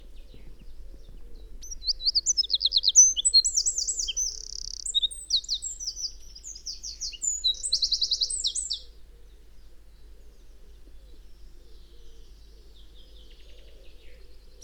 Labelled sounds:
Eurasian Wren (Troglodytes troglodytes)
- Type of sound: song
- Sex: male
- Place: Ryedale District (near Helperthorpe), North Yorkshire, England, United Kingdom
- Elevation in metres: 80
- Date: 2011-07-02 07:49